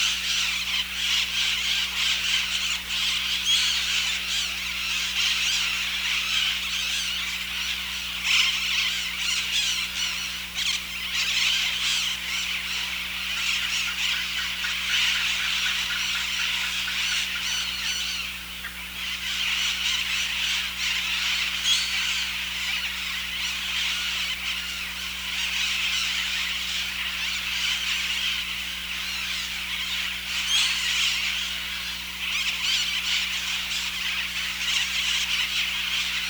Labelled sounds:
Blue-crowned Parakeet (Thectocercus acuticaudatus)
- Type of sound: flight call